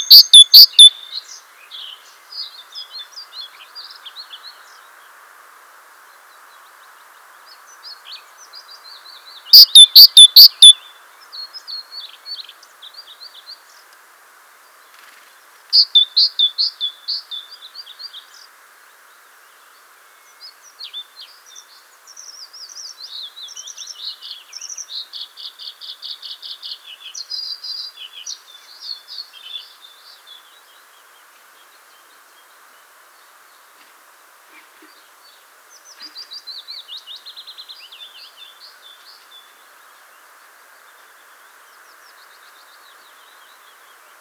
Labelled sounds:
Bluethroat (Luscinia svecica)
- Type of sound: song